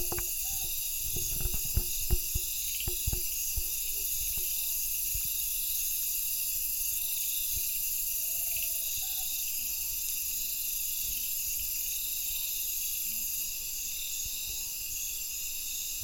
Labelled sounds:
Tropical Screech Owl (Megascops choliba)
- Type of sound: song
- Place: vereda Pajonal, Anorí, Antioquia, Colombia
- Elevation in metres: 1000
- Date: 2016-04-06 18:30
- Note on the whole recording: one individual heard on forest edge close to a plantation. Recording distance at least 50 meters?